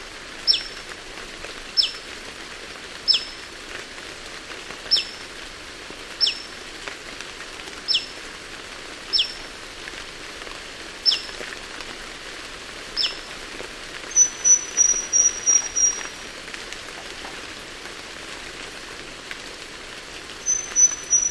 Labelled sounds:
Tawny-backed Fantail (Rhipidura superflua)
- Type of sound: call, song
- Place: Air Buaya, Kabupaten Buru, Maluku, Indonesia
- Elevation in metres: 1450
- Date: 2017-08-21 07:30